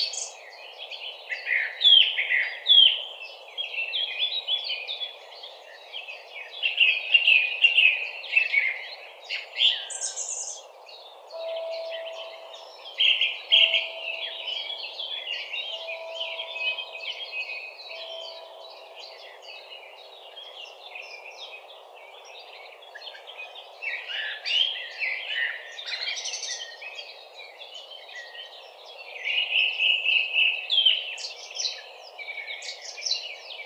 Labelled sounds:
Song Thrush (Turdus philomelos)
- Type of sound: song